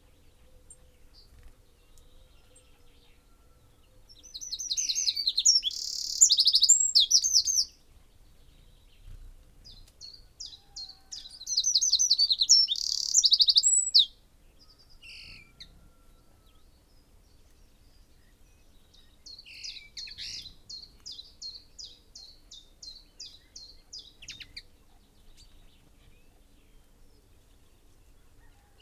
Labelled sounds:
Common Chiffchaff (Phylloscopus collybita)
- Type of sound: song